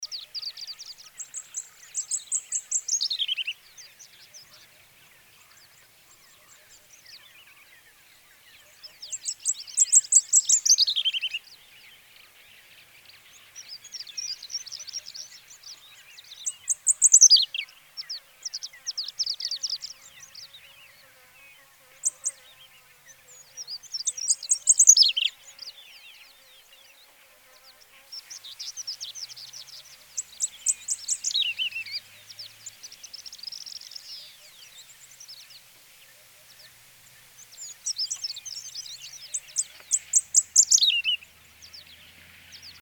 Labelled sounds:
Pink-breasted Lark (Calendulauda poecilosterna)
- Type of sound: song
- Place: Buffalo Springs NP, Kenya
- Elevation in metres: 900
- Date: 2018-11-16 07:03